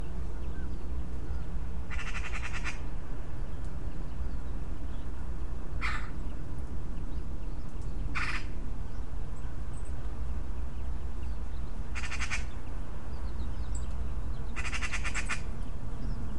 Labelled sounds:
Eurasian Magpie (Pica pica)
- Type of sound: call
- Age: adult
- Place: Carolles, Manche, Normandie, France
- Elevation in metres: 70
- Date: 2022-10-12 10:30